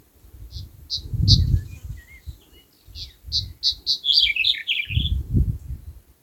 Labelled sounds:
Black-headed Bunting (Emberiza melanocephala)
- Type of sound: song
- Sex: male
- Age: adult
- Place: Dazlina, Općina Tisno, Šibensko-kninska županija, Croatia
- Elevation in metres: 20
- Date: 2021-06-11 08:30